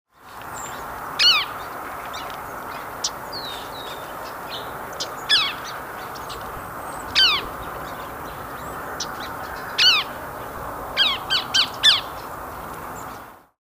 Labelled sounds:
Cassin's Kingbird (Tyrannus vociferans)
- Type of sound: call
- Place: Dairymart Ponds, San Diego County, California, United States
- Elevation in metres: 10
- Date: 2018-11-10 08:12